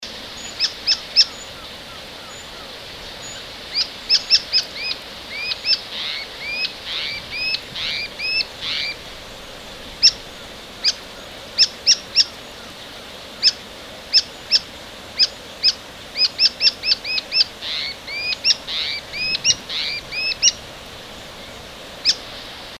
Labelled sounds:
Bronzy Jacamar (Galbula leucogastra)
- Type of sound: call, song
- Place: Ciudad Pérdida/ Puerto Santander, Amazonas, Colombia
- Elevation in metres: 320
- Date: 2022-02-17 11:00